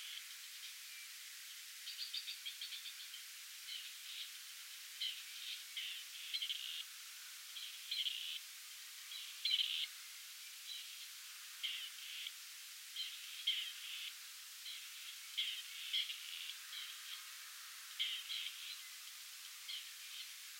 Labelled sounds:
Grey Partridge (Perdix perdix)